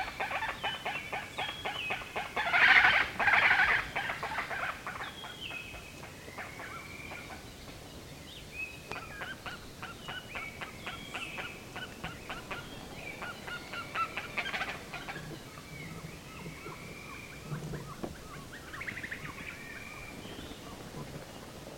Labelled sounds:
Andean Guan (Penelope montagnii)
- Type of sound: call